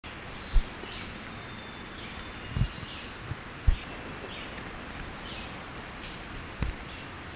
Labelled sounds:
Purple-throated Carib (Eulampis jugularis)
- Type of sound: call
- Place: D-Smart Farm, Corona Estate, Corona, Dominica
- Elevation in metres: 550
- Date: 2016-06-14 11:50
- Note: Sound recording made while bird was being processed after capture for research purposes. The recording has been edited to shorten the length and cut together all the sounds made by the bird over the 2 minutes it was being processed